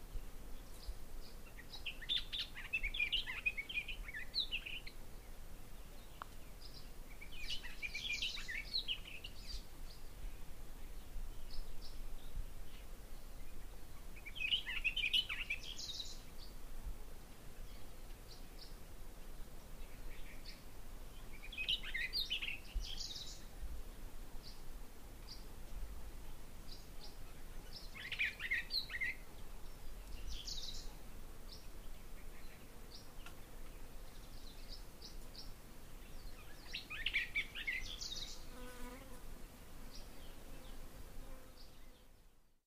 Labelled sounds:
Arabian Warbler (Curruca leucomelaena)
- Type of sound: song